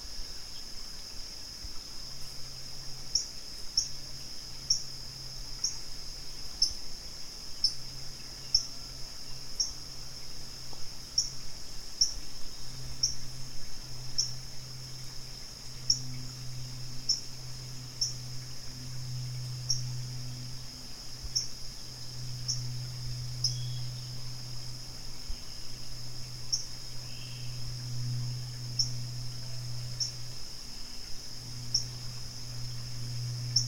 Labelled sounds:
Buff-rumped Warbler (Myiothlypis fulvicauda)